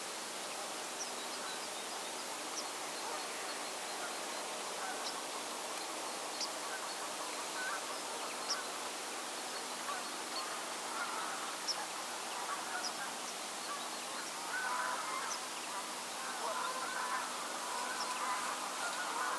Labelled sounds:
Grey Wagtail (Motacilla cinerea)
- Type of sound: flight call
- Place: Kalmthout, Antwerpen, Vlaanderen, Belgium
- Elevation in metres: 30
- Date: 2018-10-05 00:00